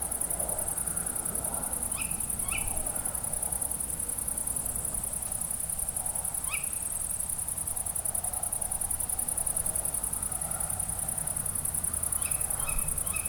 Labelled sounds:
Tawny Owl (Strix aluco)
- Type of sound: flight call